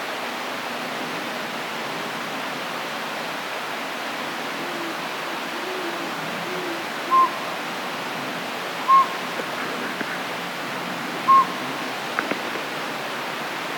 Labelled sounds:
Northern Pygmy Owl (Glaucidium californicum)